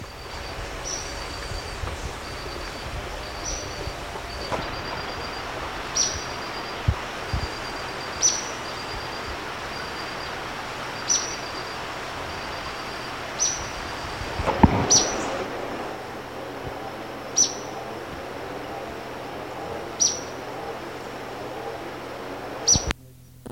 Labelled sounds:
Ornate Flycatcher (Myiotriccus ornatus)
- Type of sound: song
- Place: Camp 1 Mirador, Volcan Sumaco, Provincia de Napo, Ecuador
- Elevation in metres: 1600
- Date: 2003-11-06 15:00